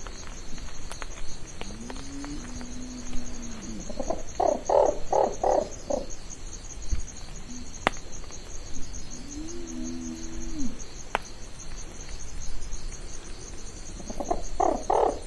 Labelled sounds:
Chaco Owl (Strix chacoensis)
- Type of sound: song